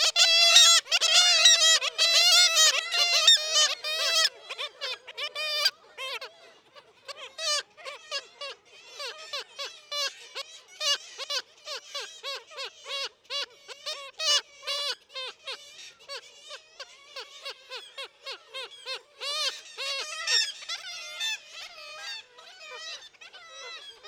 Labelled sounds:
Black-legged Kittiwake (Rissa tridactyla)
- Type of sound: call